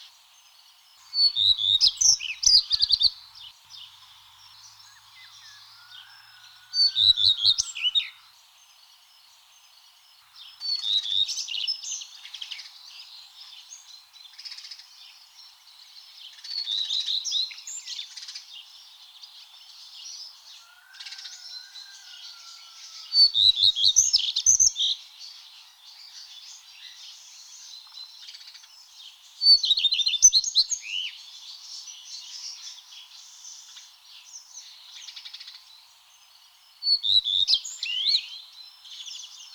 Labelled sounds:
Common Redstart (Phoenicurus phoenicurus)
- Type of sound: song
- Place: Saint-Privas, Vaucluse, France
- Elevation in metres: 50
- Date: 2015-05-12 06:30